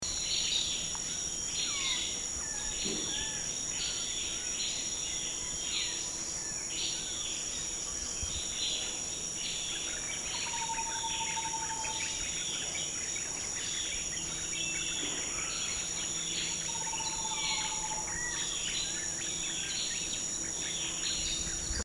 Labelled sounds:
Raffles's Malkoha (Rhinortha chlorophaea)
- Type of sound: song
- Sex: female
- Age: adult
- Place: Kinabatangan District (near Kinabatangan), Bahagian Sandakan, Sabah, Malaysia
- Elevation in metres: 20
- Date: 2022-05-25 07:00